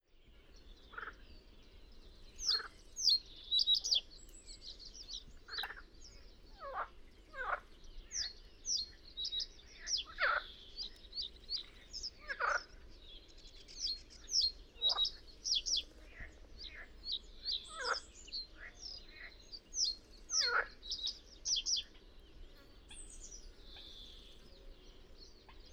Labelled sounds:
Common Reed Bunting (Emberiza schoeniclus)
- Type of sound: song
- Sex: male
- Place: Uckermark (near Schwedt), Gatow, Fiddichower Polder, Brandenburg, Germany
- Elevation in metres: 0
- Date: 2023-06-18 09:20